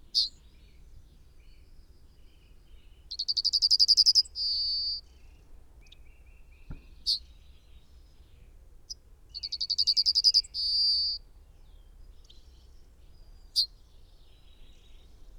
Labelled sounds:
Yellowhammer (Emberiza citrinella)